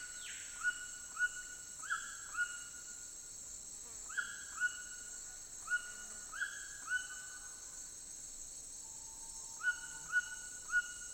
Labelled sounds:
White-throated Toucan (Ramphastos tucanus)
- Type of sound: song